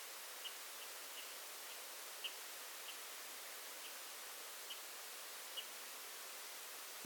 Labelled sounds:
Water Rail (Rallus aquaticus)
- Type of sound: nocturnal flight call
- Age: adult
- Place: Ireland, Cork, County Cork
- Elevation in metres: 160
- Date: 2020-05-08 01:30